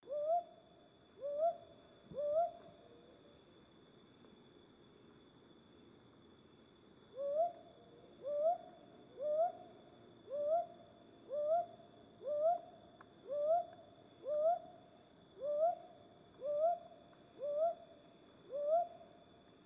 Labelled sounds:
Brown Hawk-Owl (Ninox scutulata)
- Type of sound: song
- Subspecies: burmanica
- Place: Choam Ksant, Preah Vihear, Cambodia
- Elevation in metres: 110
- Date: 2015-03-07 20:00